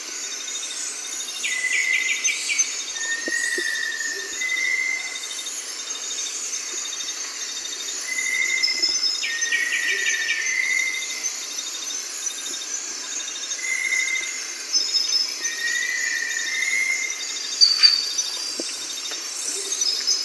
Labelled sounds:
Little Tinamou (Crypturellus soui)
- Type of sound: song